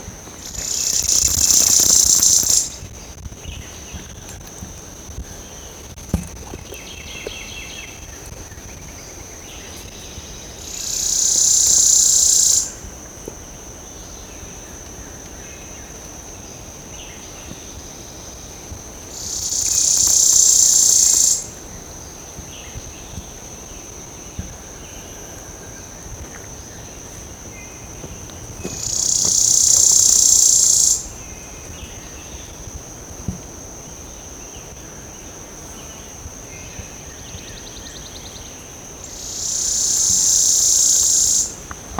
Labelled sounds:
Worm-eating Warbler (Helmitheros vermivorum)
- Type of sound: song
- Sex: male
- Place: 1C (near Mansfield), De Soto Parish, Louisiana, United States
- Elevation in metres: 70
- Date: 2014-06-19 10:26
- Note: Fol XC216965 BEST cut although a little too close. Breeding. No playback was further used on the two males present except a couple of initial bursts- to find and record for Louisiana Summer Bird Atlas